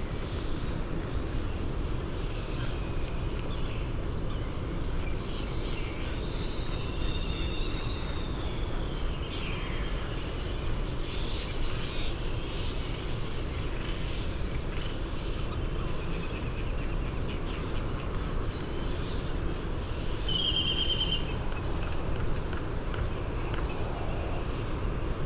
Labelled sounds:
Laysan Albatross (Phoebastria immutabilis)
- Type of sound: call